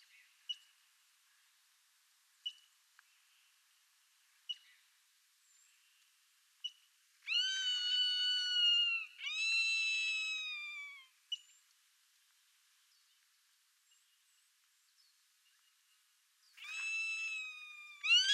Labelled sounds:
Zone-tailed Hawk (Buteo albonotatus)
- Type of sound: call